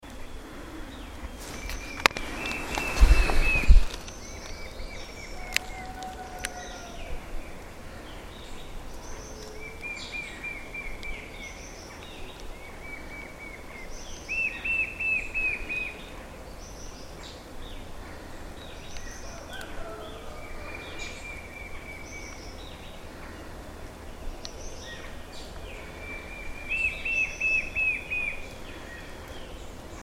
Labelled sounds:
White-shouldered Fire-eye (Pyriglena leucoptera)
- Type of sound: song
- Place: São Sebastião da Grama, São Paulo, Brazil
- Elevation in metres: 1200
- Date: 2014-08-31 06:00